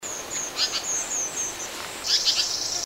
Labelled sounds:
Malagasy Paradise Flycatcher (Terpsiphone mutata)
- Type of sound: call
- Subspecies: mutata
- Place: Ranomafana National Park, Fianarantsoa, Madagascar
- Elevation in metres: 1100
- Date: 2013-11-07 10:30